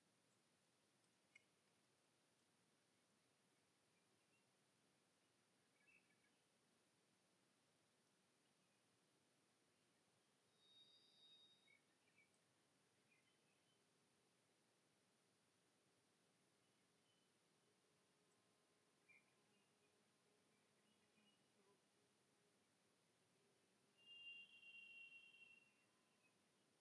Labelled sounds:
Varied Thrush (Ixoreus naevius)
- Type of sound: song